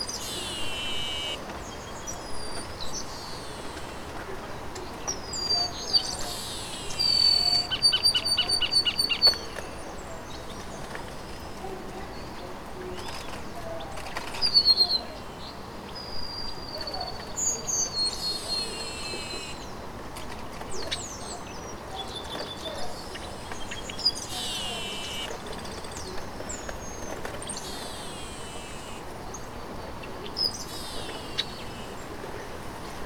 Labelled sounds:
Chestnut-capped Blackbird (Chrysomus ruficapillus)